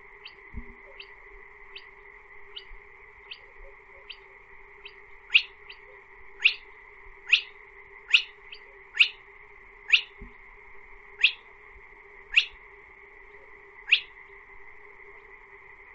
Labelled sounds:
Spotted Crake (Porzana porzana)
- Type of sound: song